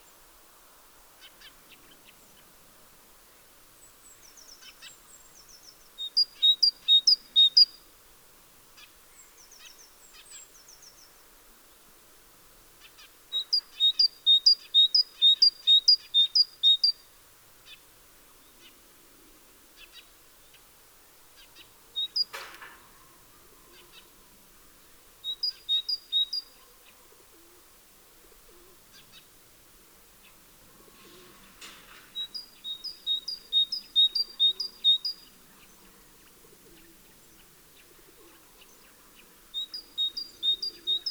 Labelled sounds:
Great Tit (Parus major)
- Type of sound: song